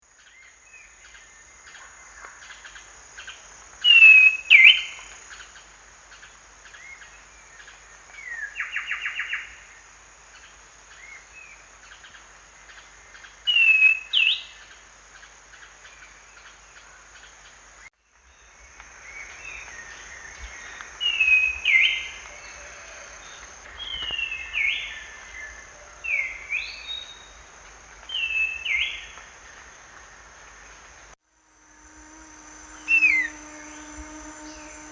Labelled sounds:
Varzea Schiffornis (Schiffornis major)
- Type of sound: call
- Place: Peru Madre Selva, Loreto, Peru
- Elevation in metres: 100